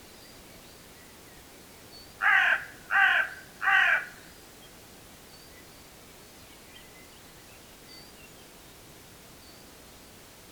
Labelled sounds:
Carrion Crow (Corvus corone)
- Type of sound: call